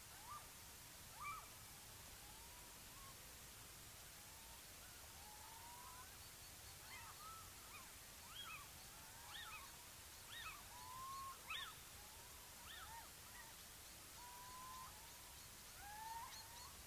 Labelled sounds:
Little Owl (Athene noctua)